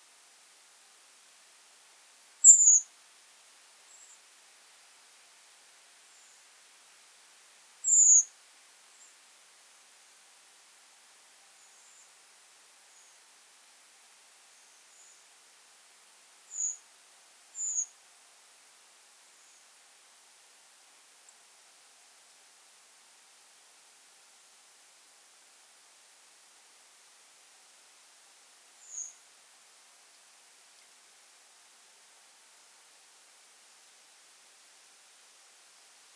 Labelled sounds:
Redwing (Turdus iliacus)